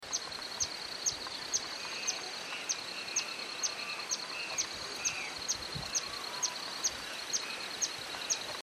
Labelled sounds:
Black-throated Mango (Anthracothorax nigricollis)
- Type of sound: song
- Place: Viçosa, Minas Gerais, Brazil
- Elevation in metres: 800
- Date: 2013-08-20 11:00